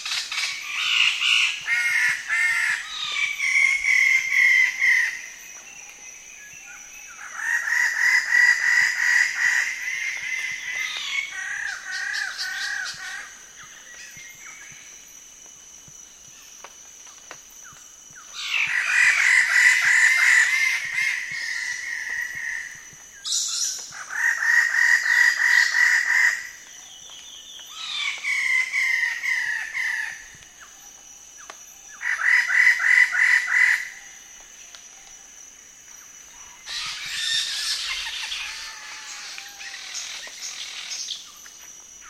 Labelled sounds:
Standardwing (Semioptera wallacii)